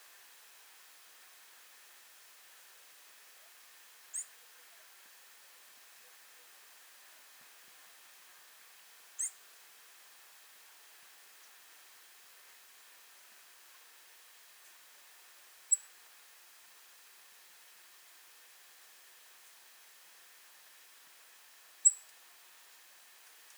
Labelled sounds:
Lacrimose Mountain Tanager (Anisognathus lacrymosus)
- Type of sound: call